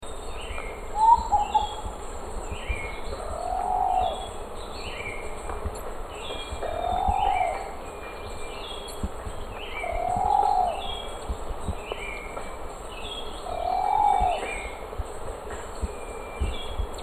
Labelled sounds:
Dusky Pigeon (Patagioenas goodsoni)
- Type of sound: call, song
- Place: Distrito Metropolitano de Quito, Pichincha, Ecuador
- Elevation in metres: 1900
- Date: 2014-07-08 07:30